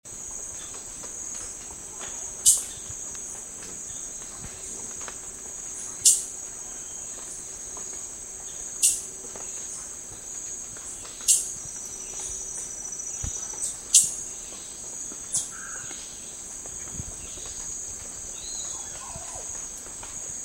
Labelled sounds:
Orange-billed Sparrow (Arremon aurantiirostris)
- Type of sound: call
- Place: Tierra Oscura, Bocas del Toro, Bocas del Toro, Panama
- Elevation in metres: 10
- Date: 2015-10-31 09:30